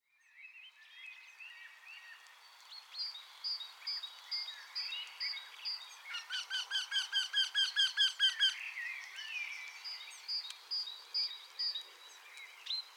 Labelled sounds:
Eurasian Wryneck (Jynx torquilla)
- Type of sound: song
- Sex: male
- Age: adult
- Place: Sandemar, Sweden
- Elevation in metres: 10
- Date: 2022-05-07 07:00
- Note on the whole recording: A male at close range on breeding territory, in full song during light rain